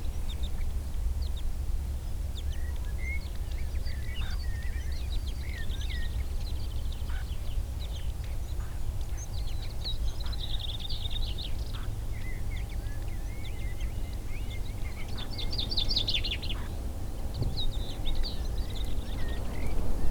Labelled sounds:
Long-tailed Tit (Aegithalos caudatus)